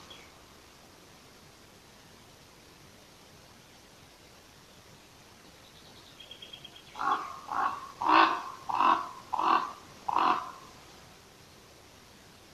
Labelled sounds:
Northern Raven (Corvus corax)
- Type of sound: call